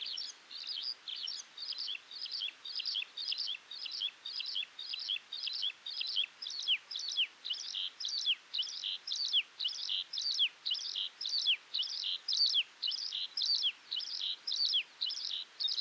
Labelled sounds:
Oriental Skylark (Alauda gulgula)
- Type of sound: song